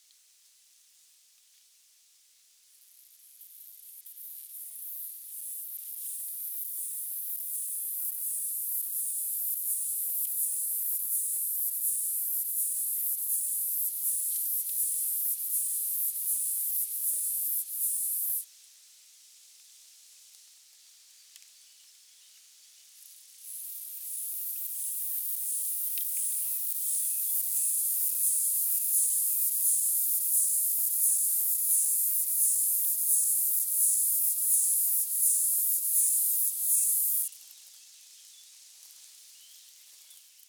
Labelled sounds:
Stripe-winged Grasshopper (Stenobothrus lineatus)
- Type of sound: courtship song
- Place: Arrondissement de Beaune (near Bouhey), Côte-d'Or, Bourgogne-Franche-Comté, France
- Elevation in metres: 420
- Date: 2022-06-19 17:00